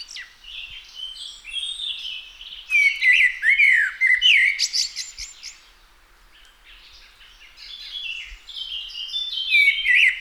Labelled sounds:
Common Blackbird (Turdus merula)
- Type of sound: song